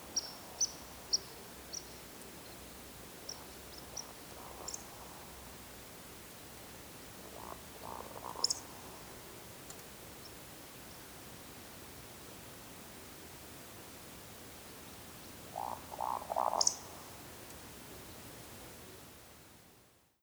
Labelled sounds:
Eurasian Woodcock (Scolopax rusticola)
- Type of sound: song